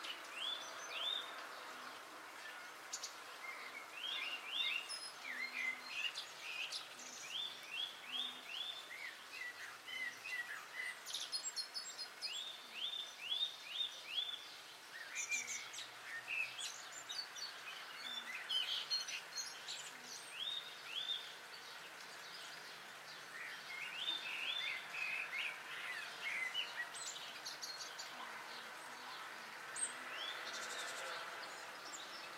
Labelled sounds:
Common Blackbird (Turdus merula)
- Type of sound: call
- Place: 01630 Sergy, France
- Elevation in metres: 550
- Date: 2012-03-23 11:00